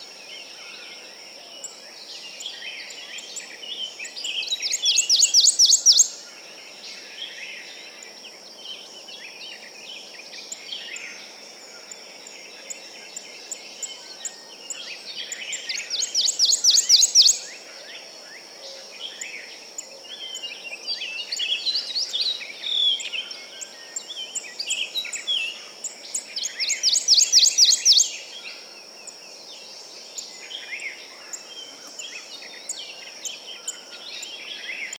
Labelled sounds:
Prothonotary Warbler (Protonotaria citrea)
- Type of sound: song